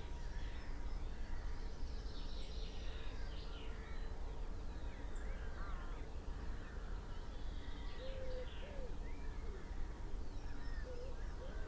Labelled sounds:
Carrion Crow (Corvus corone)